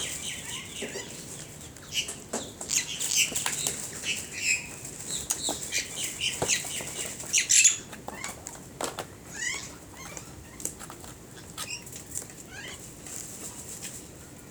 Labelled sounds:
Common Myna (Acridotheres tristis)
- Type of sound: song